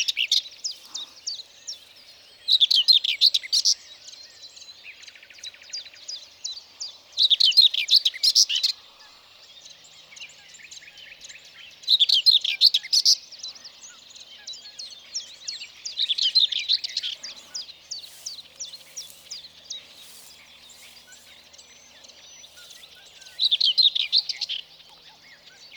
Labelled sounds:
Common Whitethroat (Curruca communis)
- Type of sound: song